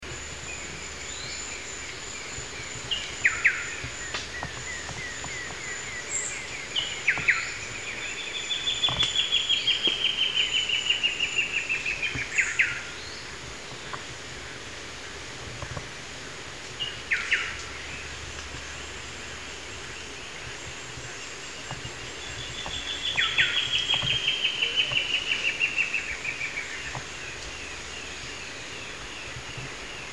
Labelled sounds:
Ash-breasted Antbird (Myrmoborus lugubris)
- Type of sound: song
- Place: Anavilhanas Archipelago, Brazil
- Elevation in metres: 10
- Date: 2014-01-16 09:30